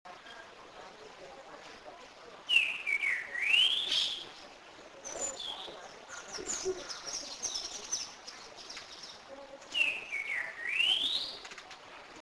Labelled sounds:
Cinnamon-bellied Saltator (Saltator grandis)
- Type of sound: song
- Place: Escuela Español Mariposa, La Concha, Masaya, Nicaragua
- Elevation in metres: 490
- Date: 2011-07-29 07:00